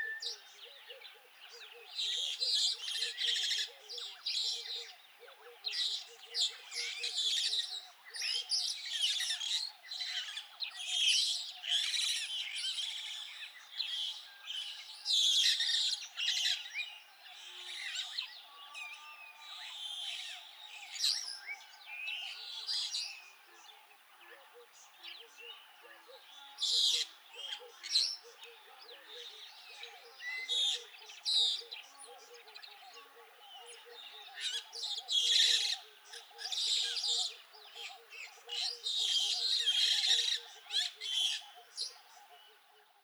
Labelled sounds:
Senegal Parrot (Poicephalus senegalus)
- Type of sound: call